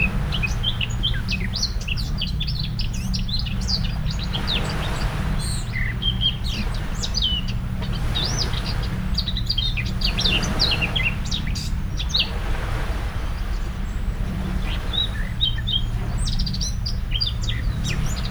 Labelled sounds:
Garden Warbler (Sylvia borin)
- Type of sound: song
- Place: Lazise (near Pacengo), Provincia di Verona, Veneto, Italy
- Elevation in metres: 70
- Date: 2020-06-01 11:20